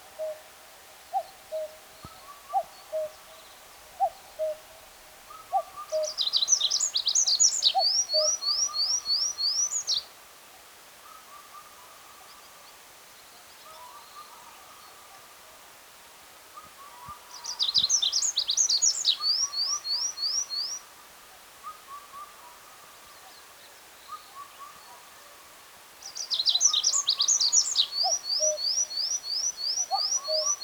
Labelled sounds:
Olive-backed Pipit (Anthus hodgsoni)
- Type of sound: song